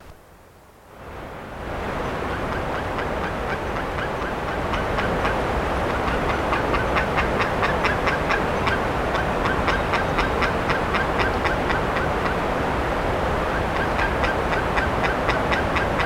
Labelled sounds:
Andean Guan (Penelope montagnii)
- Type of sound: call
- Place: SFF Iguaque, Chiquiza, Boyacá, Colombia
- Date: 2002-08-02